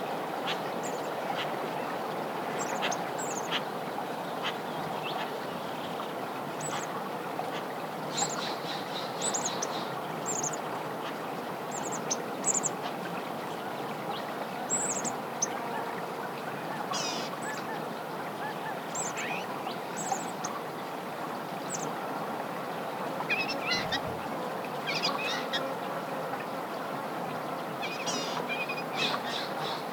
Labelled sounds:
Blue-grey Gnatcatcher (Polioptila caerulea)